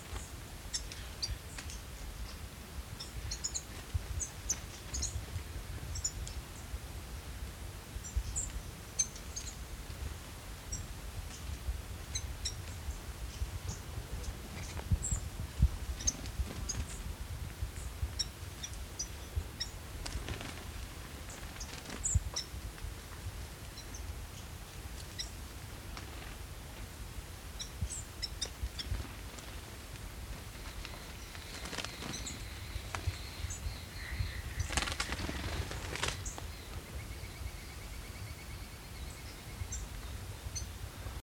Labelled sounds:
Blue-capped Tanager (Sporathraupis cyanocephala)